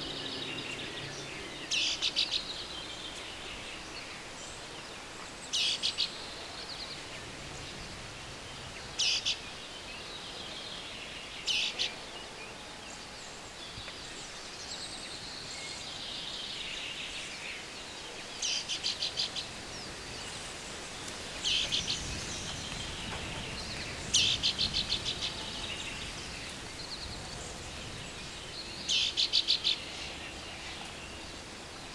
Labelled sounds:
Common Chaffinch (Fringilla coelebs)
- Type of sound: call